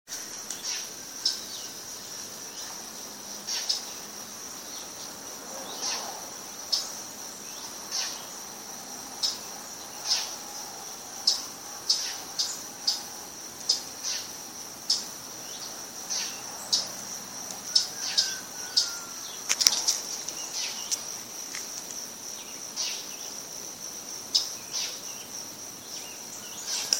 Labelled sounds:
Yellow-breasted Chat (Icteria virens)
- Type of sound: call
- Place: Finca Cashapa (Sector Las Urupas), Rio Amarillo, Santa Rita, Copan, Honduras
- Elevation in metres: 800
- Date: 2014-10-14 02:00